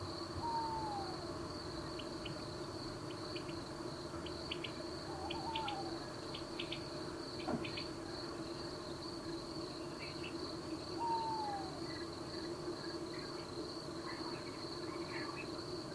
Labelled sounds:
Common Quail (Coturnix coturnix)
- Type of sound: flight call, nocturnal flight call
- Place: Coudray, Mayenne, Pays de la Loire, France
- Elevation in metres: 70
- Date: 2021-06-09 01:00